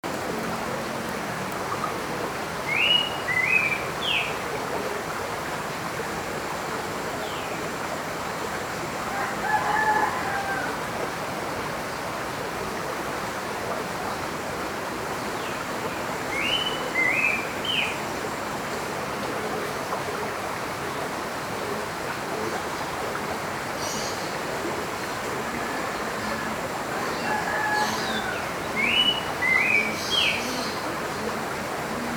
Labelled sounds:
Horsfield's Babbler (Malacocincla sepiaria)
- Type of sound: song
- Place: Kecamatan Sleman, Kabupaten Sleman, Daerah Istimewa Yogyakarta, Indonesia
- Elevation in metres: 260
- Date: 2017-05-19 06:00